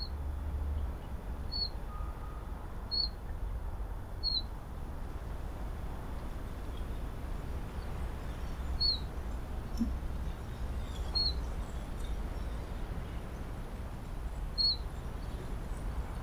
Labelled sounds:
Common Chiffchaff (Phylloscopus collybita)
- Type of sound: call